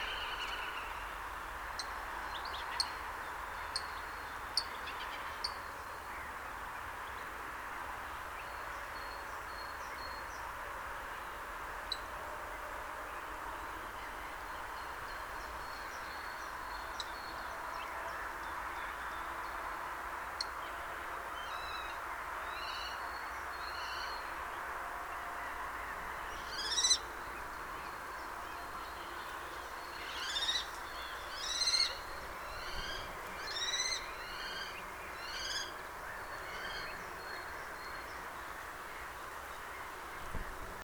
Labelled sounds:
Common Kestrel (Falco tinnunculus)
- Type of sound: call